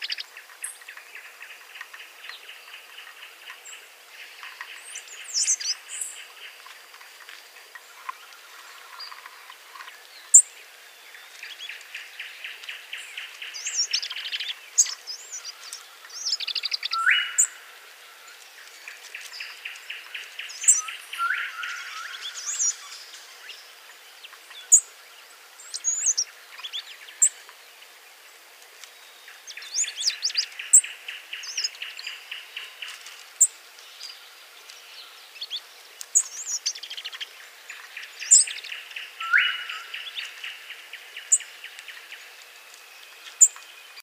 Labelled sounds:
White-headed Brushfinch (Atlapetes albiceps)
- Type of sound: call